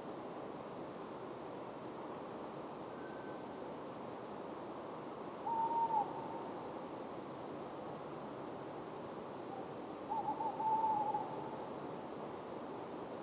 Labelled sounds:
Tawny Owl (Strix aluco)
- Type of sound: song